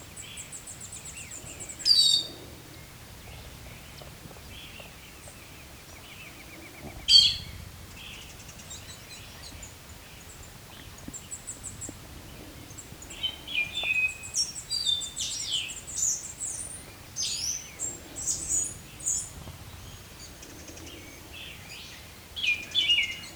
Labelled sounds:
Andean Slaty Thrush (Turdus nigriceps)
- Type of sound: song